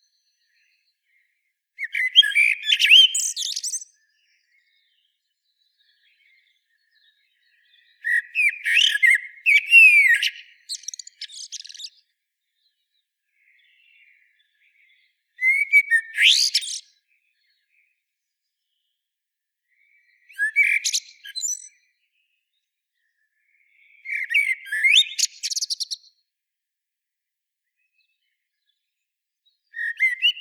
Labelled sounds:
Common Blackbird (Turdus merula)
- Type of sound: song